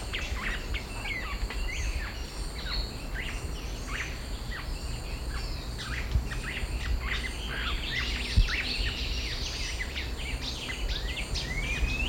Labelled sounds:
Cinereous Antshrike (Thamnomanes caesius)
- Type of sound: song